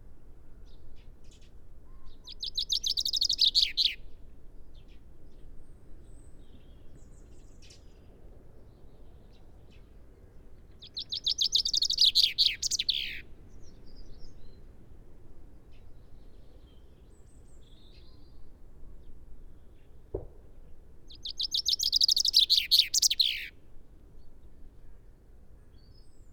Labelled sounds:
Common Chaffinch (Fringilla coelebs)
- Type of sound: song